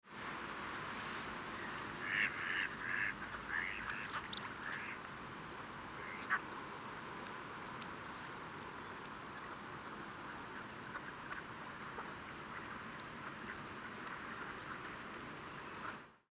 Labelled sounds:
Grey Wagtail (Motacilla cinerea)
- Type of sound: flight call, wings
- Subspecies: cinerea
- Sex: female
- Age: juvenile
- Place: Middle Vistula, Tarchomin, Warsaw, Poland
- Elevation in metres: 70
- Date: 2020-01-17 13:00
- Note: wintering young female, noise in the background from water on rocks